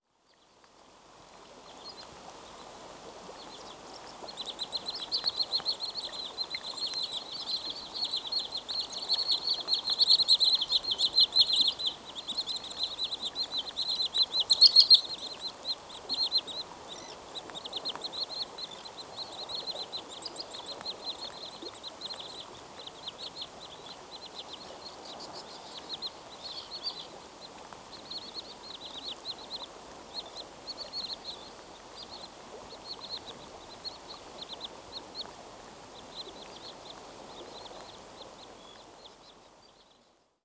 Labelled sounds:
Wood Sandpiper (Tringa glareola)
- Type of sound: call, flight call
- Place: Robertsfors Ö, Robertsfors Municipality, Västerbottens län, Sweden
- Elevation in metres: 0
- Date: 2023-07-23 20:00